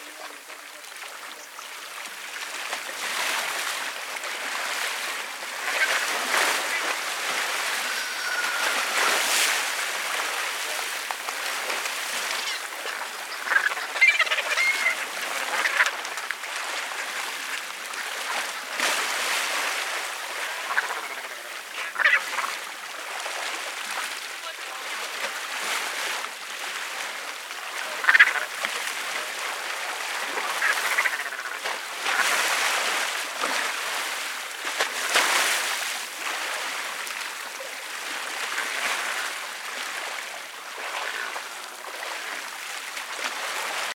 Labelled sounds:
Antipodean Albatross (Diomedea antipodensis)
- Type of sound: call